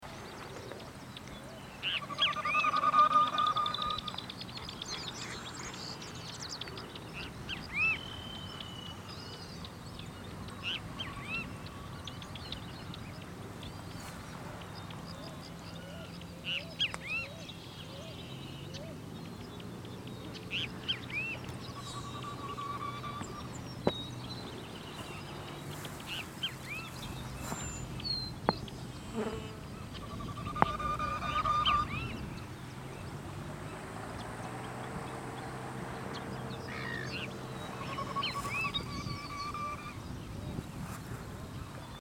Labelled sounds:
South American Snipe (Gallinago paraguaiae)
- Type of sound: flight call
- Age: adult
- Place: Mostardas, State of Rio Grande do Sul, Brazil
- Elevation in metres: 10
- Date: 2019-11-22 06:30